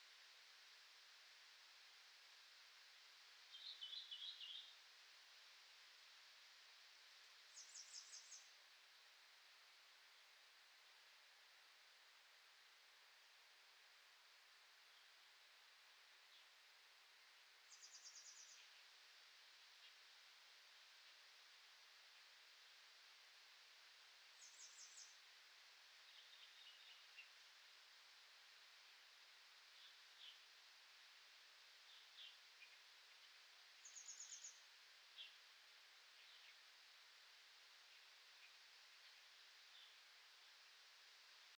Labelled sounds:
Grey Wagtail (Motacilla cinerea)
- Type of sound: song